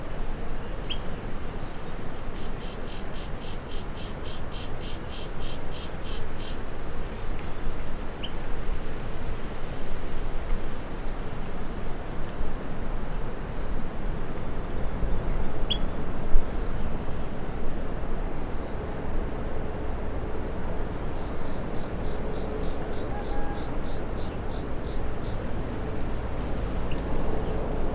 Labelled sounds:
Hangnest Tody-Tyrant (Hemitriccus nidipendulus)
- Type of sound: call, song
- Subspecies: nidipendulus
- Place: Ilhéus, Bahia, Brazil
- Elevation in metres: 20
- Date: 2013-04-20 08:00
- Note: in restinga forest